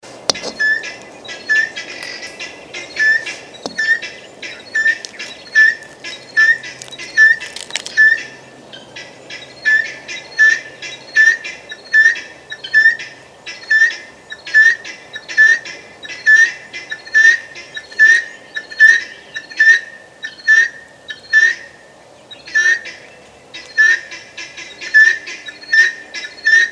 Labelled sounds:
Helmeted Guineafowl (Numida meleagris)
- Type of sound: call, contact call
- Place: Hoedspruit, South Africa
- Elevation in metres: 550
- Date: 2019-08-21 08:00